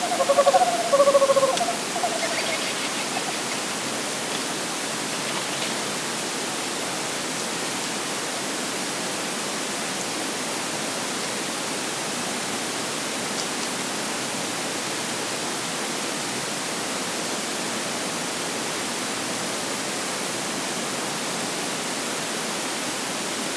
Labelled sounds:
Western Screech Owl (Megascops kennicottii)
- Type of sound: call